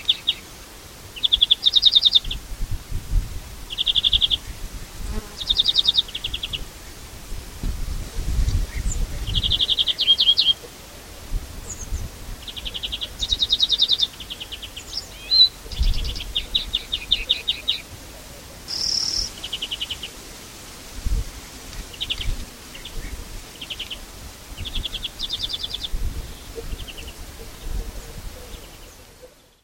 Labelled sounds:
European Greenfinch (Chloris chloris)
- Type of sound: song